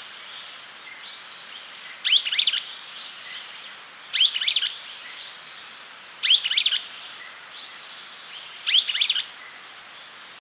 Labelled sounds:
Streaked Flycatcher (Myiodynastes maculatus)
- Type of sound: dawn song